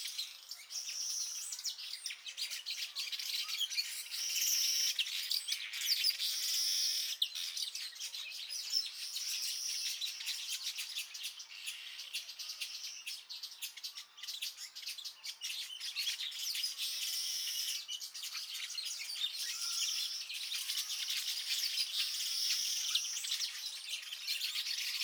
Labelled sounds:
Village Weaver (Ploceus cucullatus)
- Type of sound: song